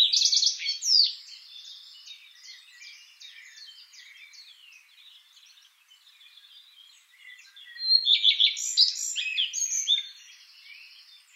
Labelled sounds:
Common Redstart (Phoenicurus phoenicurus)
- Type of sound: song